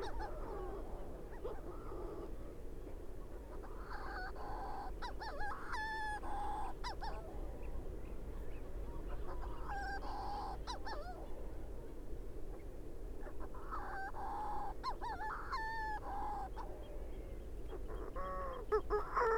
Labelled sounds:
Manx Shearwater (Puffinus puffinus)